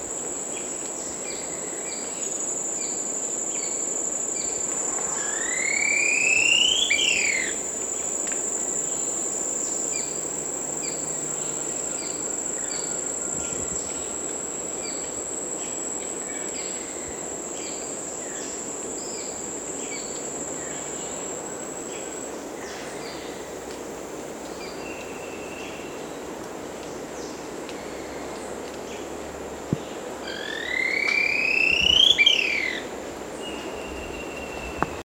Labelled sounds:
White-crested Spadebill (Platyrinchus platyrhynchos)
- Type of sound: song